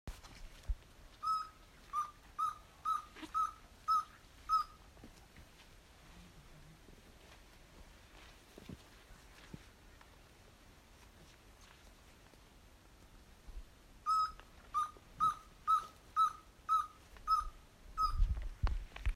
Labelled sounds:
Pale-billed Antpitta (Grallaria carrikeri)
- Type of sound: song
- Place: Cresta San Lorenzo, Amazonas, Peru
- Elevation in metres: 3100
- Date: 2021-03-27 10:30
- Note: Heard